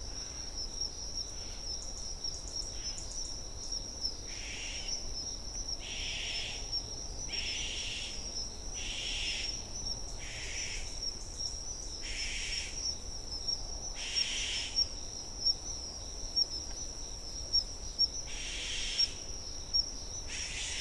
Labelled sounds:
Australian Masked Owl (Tyto novaehollandiae)